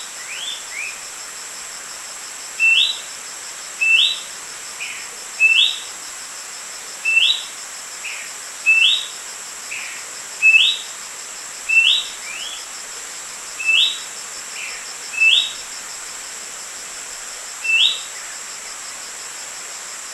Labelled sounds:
Ferruginous Babbler (Pellorneum bicolor)
- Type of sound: call